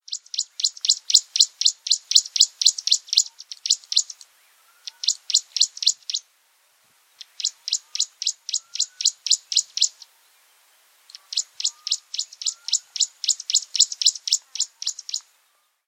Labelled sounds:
Tawny-flanked Prinia (Prinia subflava)
- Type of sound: song
- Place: Ngciyo Pans, Eastern Cape, South Africa
- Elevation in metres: 10
- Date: 2019-11-23 09:14
- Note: Calling from the top of a shrub in valley bush